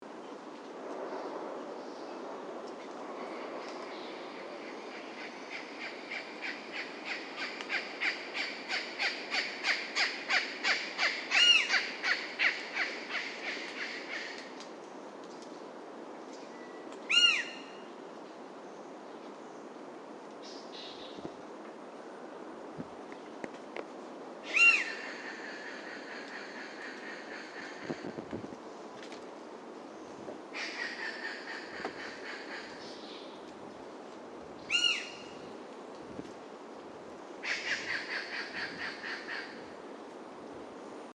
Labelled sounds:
Stork-billed Kingfisher (Pelargopsis capensis)
- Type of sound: call, flight call
- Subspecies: malaccensis
- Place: Singapore central catchment reserve, Singapore
- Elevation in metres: 30
- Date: 2017-02-28 18:15
- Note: calling when flying low over water then calling from perch